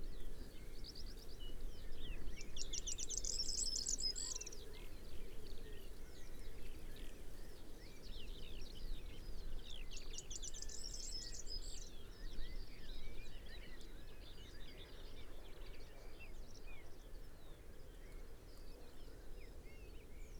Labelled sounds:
Corn Bunting (Emberiza calandra)
- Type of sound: song
- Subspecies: calandra
- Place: Ryedale District (near West Lutton), North Yorkshire, England, United Kingdom
- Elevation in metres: 90
- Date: 2022-05-21 07:00